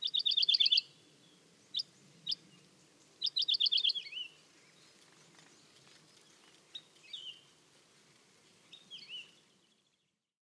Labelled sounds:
Woodlark (Lullula arborea)